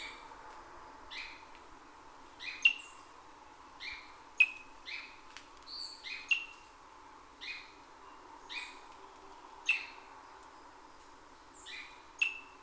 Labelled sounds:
Slaty Bristlefront (Merulaxis ater)
- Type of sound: song